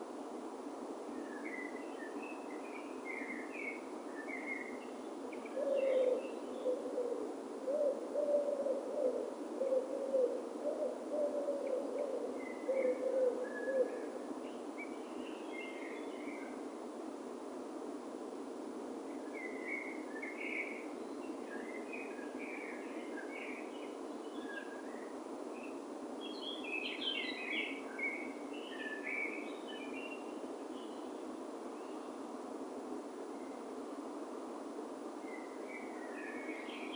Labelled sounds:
Common Wood Pigeon (Columba palumbus)
- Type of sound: song